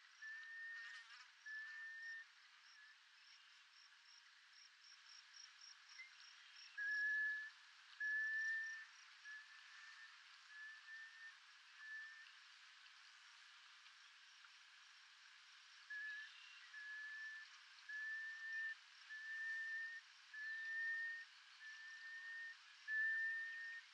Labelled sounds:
Long-billed Curlew (Numenius americanus)